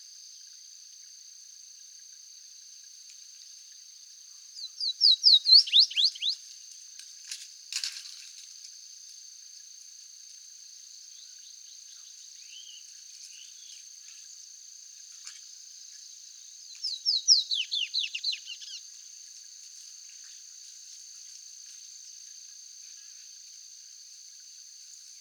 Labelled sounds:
Cinnamon-rumped Seedeater (Sporophila torqueola)
- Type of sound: song